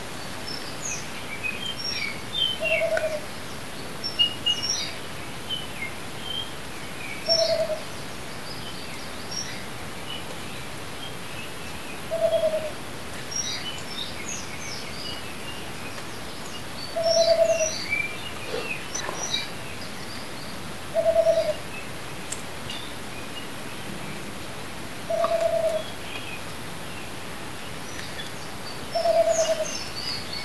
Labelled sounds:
White-throated Screech Owl (Megascops albogularis)
- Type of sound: song
- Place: Alto de Ventanas, Colombia
- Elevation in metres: 2900
- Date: 2019-05-28 05:30